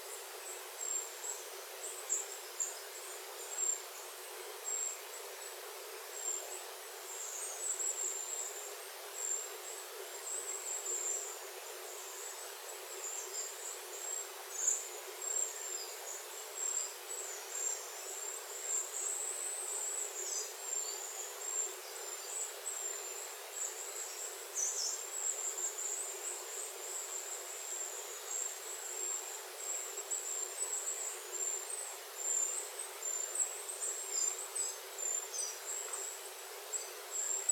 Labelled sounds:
Long-tailed Tit (Aegithalos caudatus)